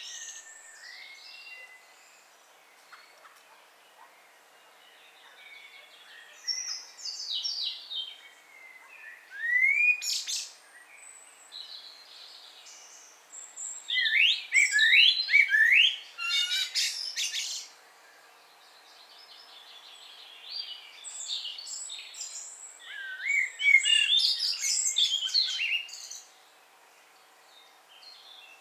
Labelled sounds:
Common Blackbird (Turdus merula)
- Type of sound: song